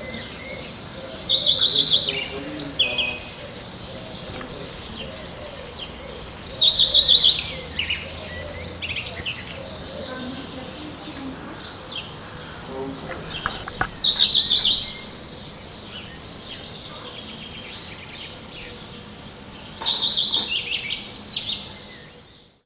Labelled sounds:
Common Redstart (Phoenicurus phoenicurus)
- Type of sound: song